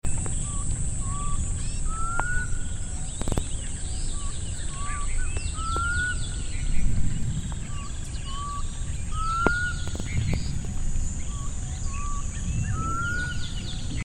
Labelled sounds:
Black Cuckoo (Cuculus clamosus)
- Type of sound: song
- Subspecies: clamosus
- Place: Nylsvley Nature Reserve, South Africa
- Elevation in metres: 1110
- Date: 2009-12-21 05:58